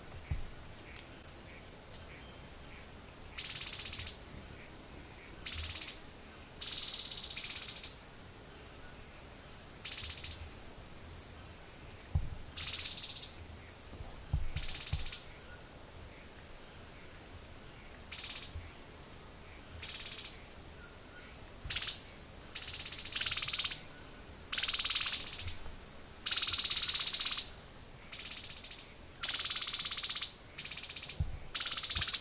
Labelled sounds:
Grey-bellied Antbird (Ammonastes pelzelni)
- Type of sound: song